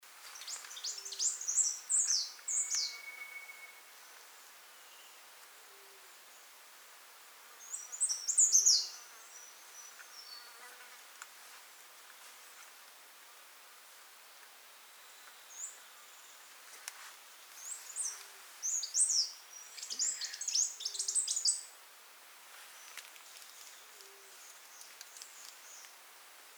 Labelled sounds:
Canary Flyrobin (Devioeca papuana)
- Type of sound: song
- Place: nr German Camp, Syoubri, Arfak Mountains, Indonesia
- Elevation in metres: 2000
- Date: 2018-11-20 11:04